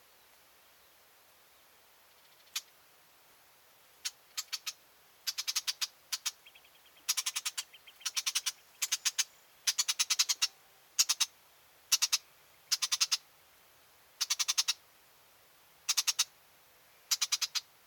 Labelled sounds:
Woodchat Shrike (Lanius senator)
- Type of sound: call
- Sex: male
- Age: adult
- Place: Alto Guadalquivir (near Villafranca de Córdoba), Córdoba, Andalucía, Spain
- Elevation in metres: 170
- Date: 2018-04-17
- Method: in the hand
- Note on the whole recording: ejemplar posado sobre una cerca. Hábitat de pastizal ganadero con acebuches, encinas y pinos dispersos